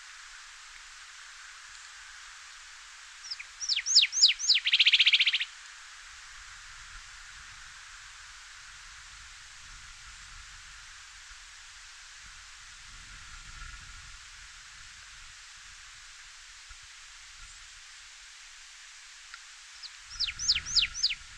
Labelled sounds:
Canyon Towhee (Melozone fusca)
- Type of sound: song